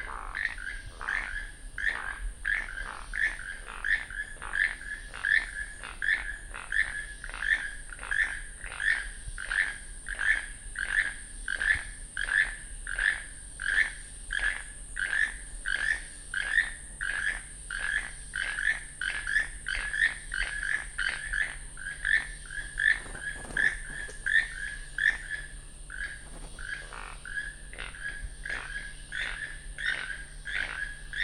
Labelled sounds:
Keel-billed Toucan (Ramphastos sulfuratus)
- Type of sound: song